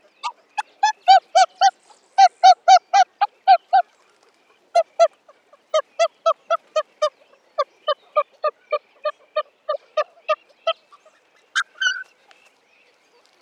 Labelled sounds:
African Sacred Ibis (Threskiornis aethiopicus)
- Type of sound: call
- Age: adult
- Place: City of Johannesburg Metropolitan Municipality (near Northern Farm), City of Johannesburg Metropolitan Municipality, Gauteng, South Africa
- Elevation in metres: 1300
- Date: 2010-09-06 08:30